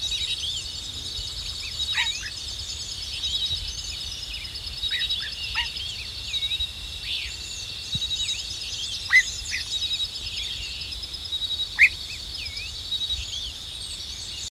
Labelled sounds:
Maranon Crescentchest (Melanopareia maranonica)